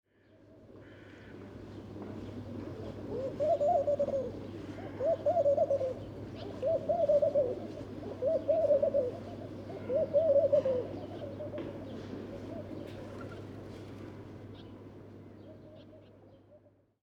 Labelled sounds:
Laughing Dove (Spilopelia senegalensis)
- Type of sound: song
- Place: Shiraz, Fars Province, Iran
- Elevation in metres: 1500
- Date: 2017-04-06 09:39